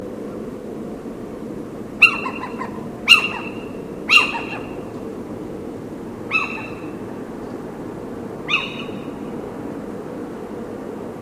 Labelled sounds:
Little Owl (Athene noctua)
- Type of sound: call
- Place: Driel, Overbetuwe, Gelderland, Netherlands
- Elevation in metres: 10
- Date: 2017-09-20 02:15